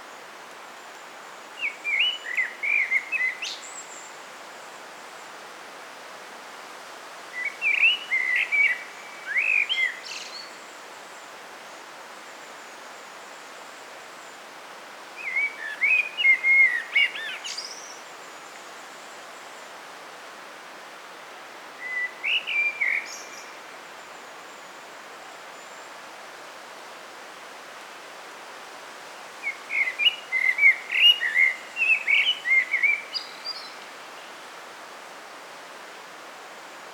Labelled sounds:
Common Blackbird (Turdus merula)
- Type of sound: song